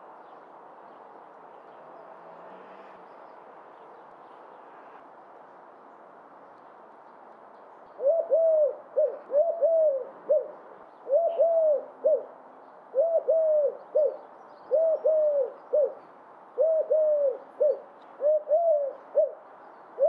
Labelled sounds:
Eurasian Collared Dove (Streptopelia decaocto)